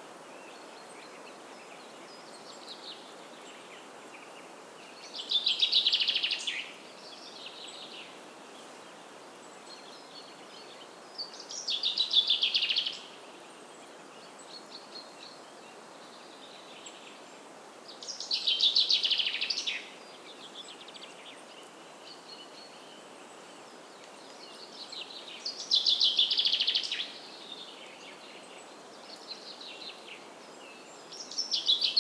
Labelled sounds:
Common Chaffinch (Fringilla coelebs)
- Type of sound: song